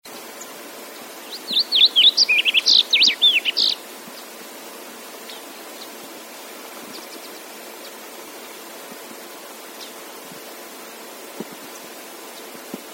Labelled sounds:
Southern Yellowthroat (Geothlypis velata)
- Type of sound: song
- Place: Catamarca: between Las Juntas and La Silleta, Argentina
- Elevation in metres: 2000
- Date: 2022-11-24 06:40